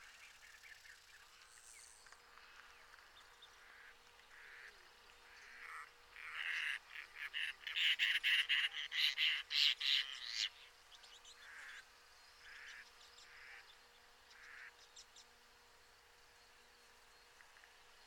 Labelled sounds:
Cactus Wren (Campylorhynchus brunneicapillus)
- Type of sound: call